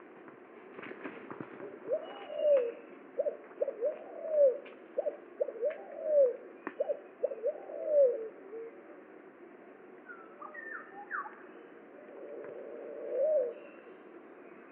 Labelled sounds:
Pale-vented Pigeon (Patagioenas cayennensis)
- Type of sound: song
- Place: El Paujil ProAves Reserve, Santander, Colombia
- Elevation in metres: 190
- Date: 2016-12-27 08:30